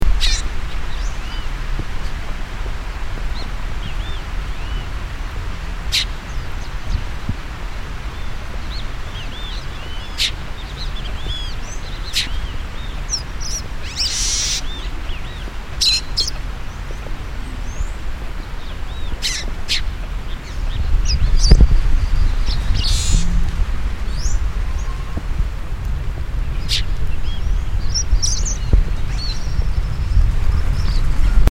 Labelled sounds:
Red-breasted Blackbird (Leistes militaris)
- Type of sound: call
- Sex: male
- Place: Careiro, Amazonas, Brazil
- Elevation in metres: 20
- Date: 2010-06-06 10:00